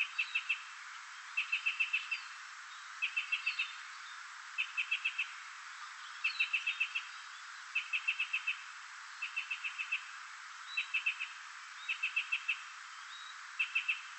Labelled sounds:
Red Crossbill (Loxia curvirostra)
- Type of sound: call